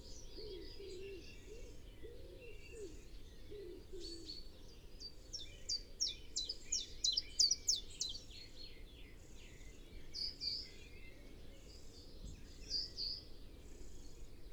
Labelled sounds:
Common Chiffchaff (Phylloscopus collybita)
- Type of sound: song